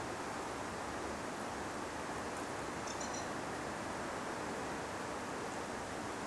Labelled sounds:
Sedge Warbler (Acrocephalus schoenobaenus)
- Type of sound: nocturnal flight call
- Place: Dunkerque, Nord, Hauts-de-France, France
- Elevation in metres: 10
- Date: 2021-04-30 02:54